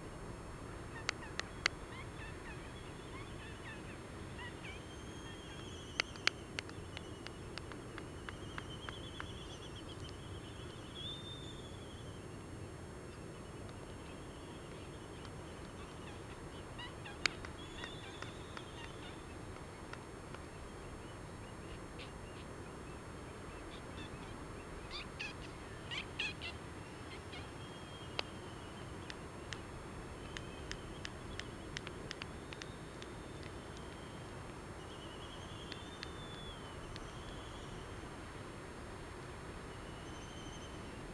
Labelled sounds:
Laysan Albatross (Phoebastria immutabilis)
- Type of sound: call